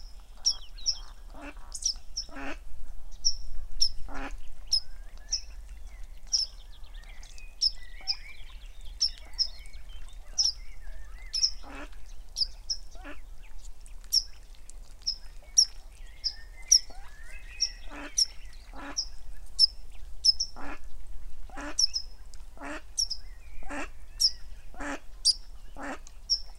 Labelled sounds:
Meadow Pipit (Anthus pratensis)
- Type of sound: alarm call